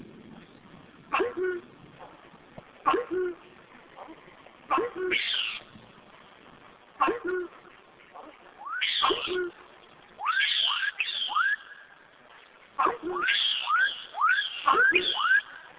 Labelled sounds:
Horned Screamer (Anhima cornuta)
- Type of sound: Song